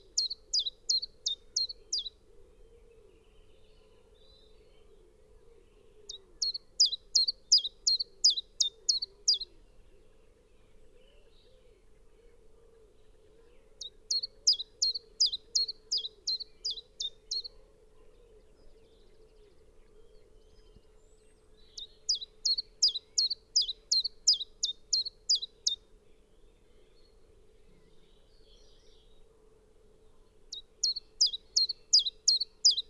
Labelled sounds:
Common Chiffchaff (Phylloscopus collybita)
- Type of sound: song